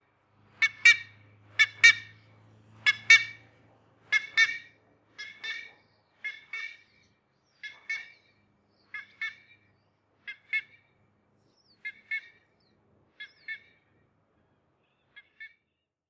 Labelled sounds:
Black-faced Ibis (Theristicus melanopis)
- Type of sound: flight call
- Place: El Bolsón, Bariloche, Río Negro, Argentina
- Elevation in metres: 300
- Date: 2017-11-04 14:30